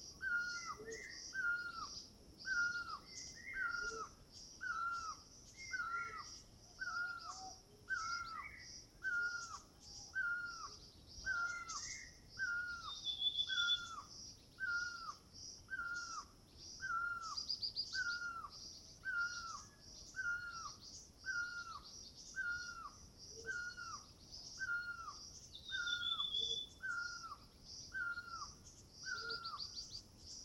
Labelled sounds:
Nepal Fulvetta (Alcippe nipalensis)